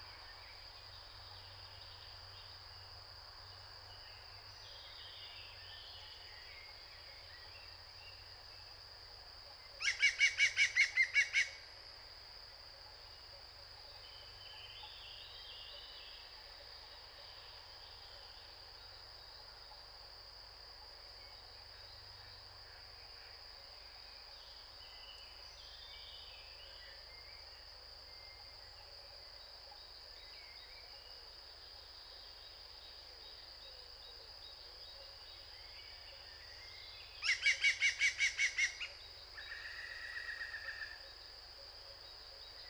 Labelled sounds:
European Green Woodpecker (Picus viridis)
- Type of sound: song